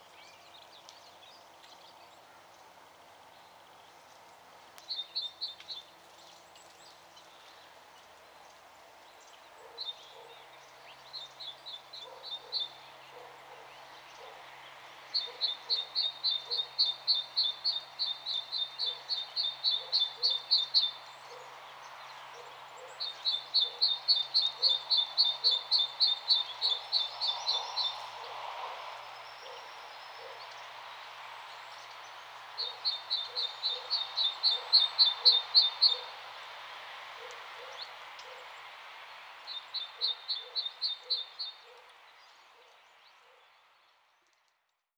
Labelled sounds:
Great Tit (Parus major)
- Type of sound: song